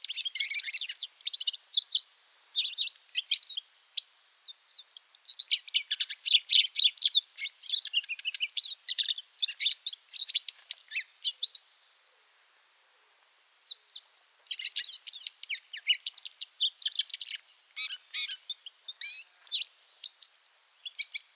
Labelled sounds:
Lawrence's Goldfinch (Spinus lawrencei)